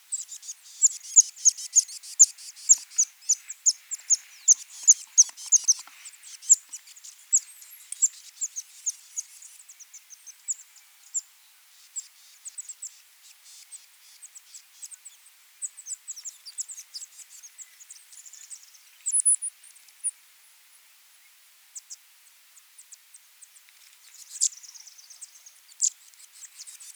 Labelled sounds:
White-winged Fairywren (Malurus leucopterus)
- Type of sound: song